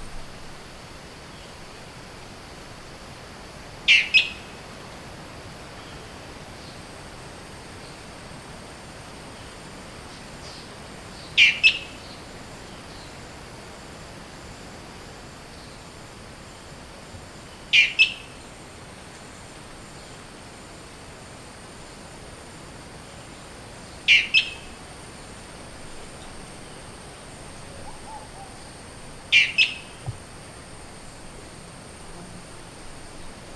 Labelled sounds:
Dwarf Tyrant-Manakin (Tyranneutes stolzmanni)